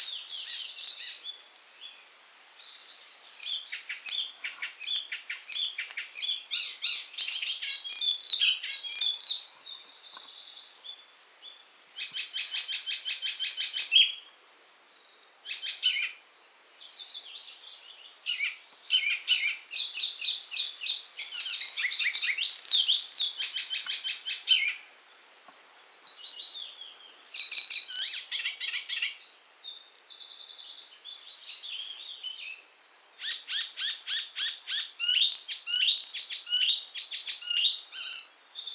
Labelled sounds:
Icterine Warbler (Hippolais icterina)